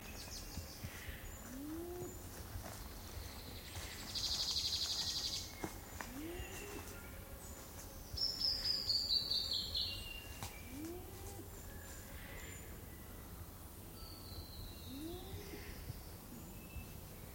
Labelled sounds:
New Zealand Pigeon (Hemiphaga novaeseelandiae)
- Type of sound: call, song
- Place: Mangakino, Taupo District, Waikato, New Zealand
- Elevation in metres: 550
- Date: 2020-01-20 18:00